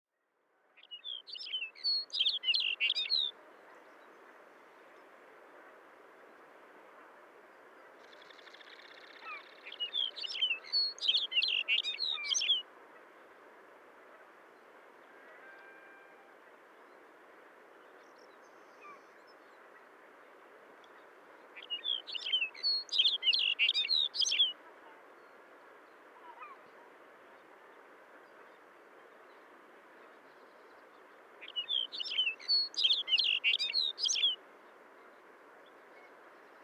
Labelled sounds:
Lapland Longspur (Calcarius lapponicus)
- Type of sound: song
- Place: Nome, Nome Census Area, Alaska, United States
- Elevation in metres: 0
- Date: 2017-06-08 07:25